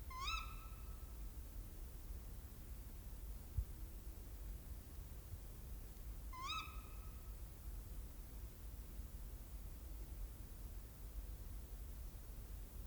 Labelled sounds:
Tawny Owl (Strix aluco)